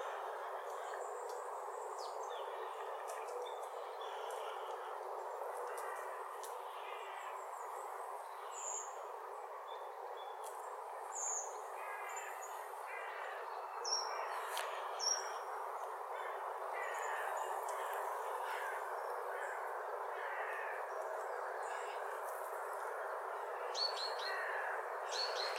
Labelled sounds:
Short-toed Treecreeper (Certhia brachydactyla)
- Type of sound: call